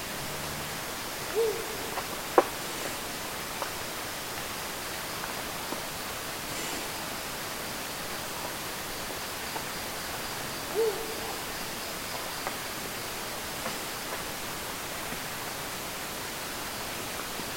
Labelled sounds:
African Wood Owl (Strix woodfordii)
- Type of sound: call